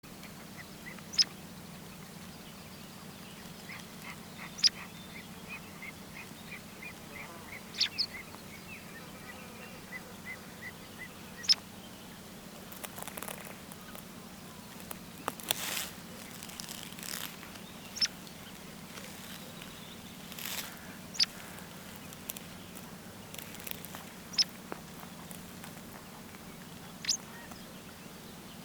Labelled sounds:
White Wagtail (Motacilla alba)
- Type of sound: call
- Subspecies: alba
- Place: Vorotynskiy rayon, Nizhegorodskaya oblast', Russian Federation
- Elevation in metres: 60
- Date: 2015-06-24 15:00